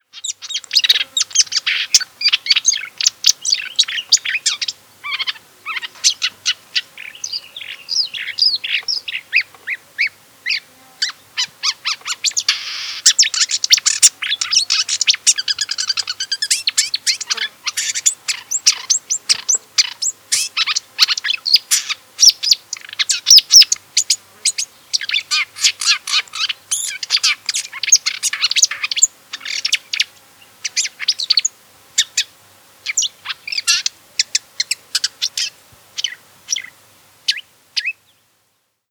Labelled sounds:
Marsh Warbler (Acrocephalus palustris)
- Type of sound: song
- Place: Kroonstad, Northern Free State, Free State, South Africa
- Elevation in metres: 1300
- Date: 2019-03-16 07:00